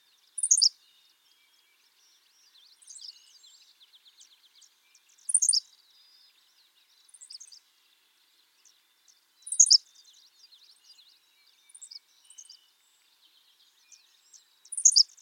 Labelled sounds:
Henslow's Sparrow (Centronyx henslowii)
- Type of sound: song